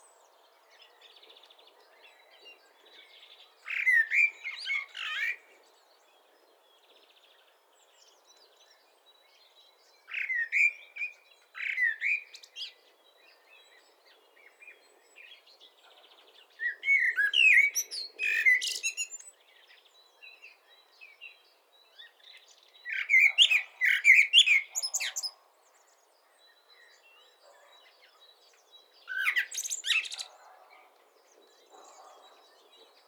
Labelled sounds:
Common Blackbird (Turdus merula)
- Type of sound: song